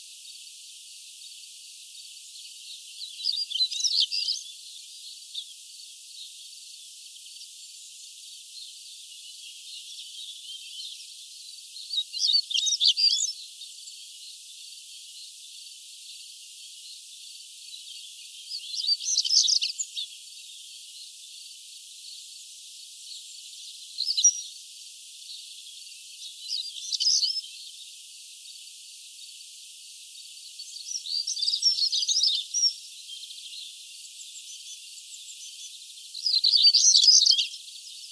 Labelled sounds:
European Stonechat (Saxicola rubicola)
- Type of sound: song